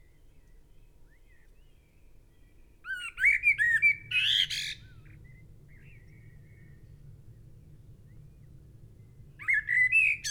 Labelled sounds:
Common Blackbird (Turdus merula)
- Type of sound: song